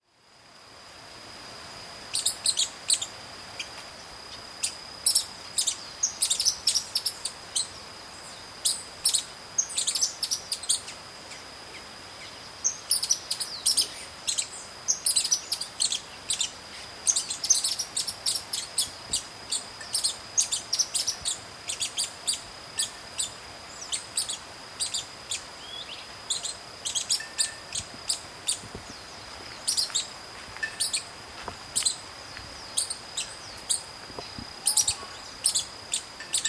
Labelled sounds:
White-crested Tyrannulet (Serpophaga subcristata)
- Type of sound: call, song
- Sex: female, male
- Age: adult
- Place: Ouro Preto, Minas Gerais, Brazil
- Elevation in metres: 1300
- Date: 2020-03-15 08:55